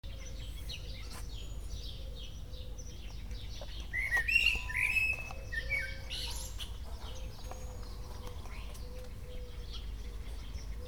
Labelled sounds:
Spotless Starling (Sturnus unicolor)
- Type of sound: imitation
- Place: La Alcayna, Molina de Segura (Murcia), Spain
- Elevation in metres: 200
- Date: 2012-06-04 7:30
- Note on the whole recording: Imitating a Blackbird (Turdus merula)